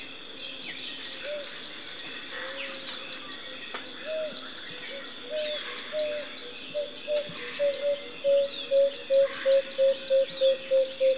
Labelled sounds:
Blue-spotted Wood Dove (Turtur afer)
- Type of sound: song
- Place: Ivindo, Ogooue-Ivindo, Gabon
- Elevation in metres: 550
- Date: 2013-12-05 07:05